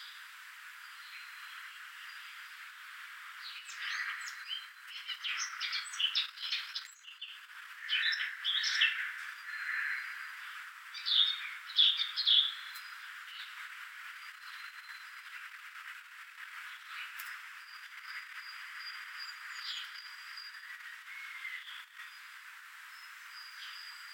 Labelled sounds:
Eurasian Blackcap (Sylvia atricapilla)
- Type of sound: song